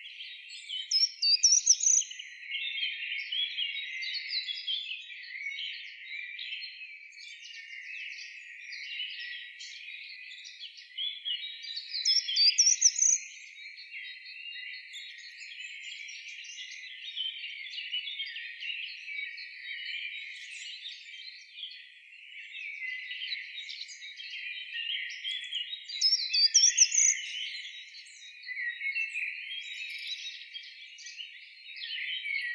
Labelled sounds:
Short-toed Treecreeper (Certhia brachydactyla)
- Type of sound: song